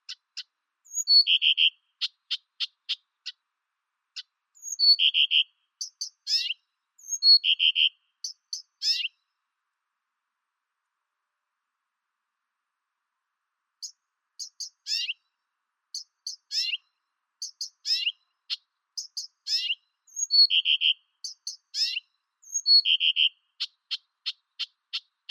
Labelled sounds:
Blyth's Reed Warbler (Acrocephalus dumetorum)
- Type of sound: song